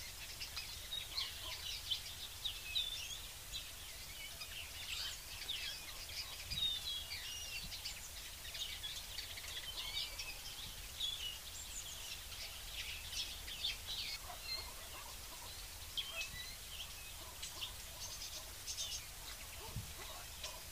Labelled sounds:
Common Linnet (Linaria cannabina)